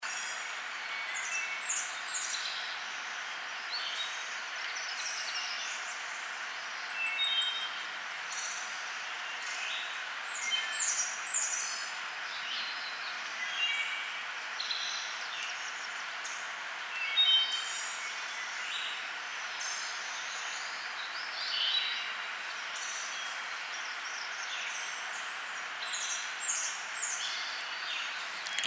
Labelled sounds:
Blackburnian Warbler (Setophaga fusca)
- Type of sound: song
- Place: Garret Mountain Reservation, Passaic Co., NJ, United States
- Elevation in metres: 100
- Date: 2012-05-14 13:25
- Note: Natural song from unseen migrant bird (second individual) in canopy (about 15m up) of mixed deciduous forest in park